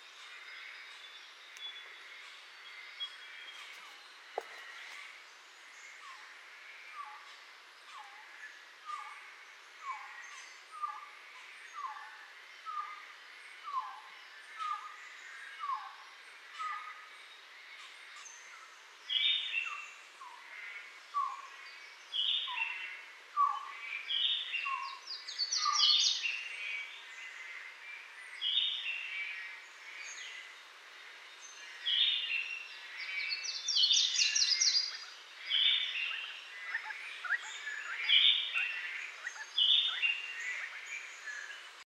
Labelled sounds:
Resplendent Quetzal (Pharomachrus mocinno)